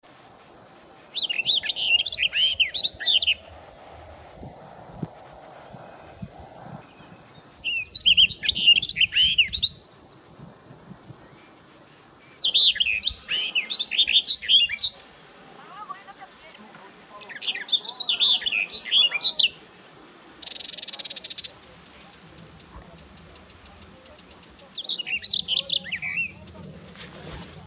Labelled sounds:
Barred Warbler (Curruca nisoria)
- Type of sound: song
- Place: Oneta, Provincia di Bergamo, Lombardia, Italy
- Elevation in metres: 900
- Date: 2017-05-21 08:30